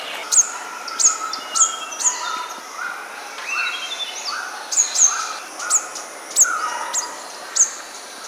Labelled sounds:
Purple-rumped Sunbird (Leptocoma zeylonica)
- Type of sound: call
- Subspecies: zeylonica
- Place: Udawattakele, Kandy, Sri Lanka
- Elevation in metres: 600
- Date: 2007-03-15 16:45